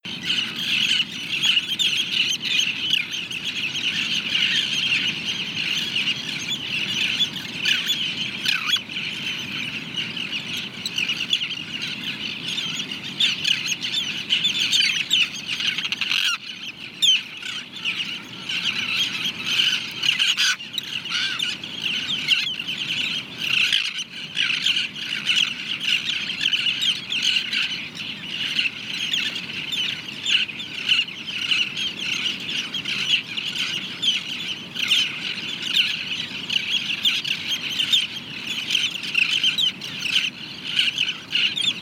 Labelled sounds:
Roseate Tern (Sterna dougallii)
- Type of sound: alarm call, call, flight call
- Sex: female, male
- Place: Bird Island, South Africa
- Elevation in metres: 10
- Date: 2015-08-10 13:00
- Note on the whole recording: Mixed calls from adults and juveniles from within a breeding colony of about 100 pairs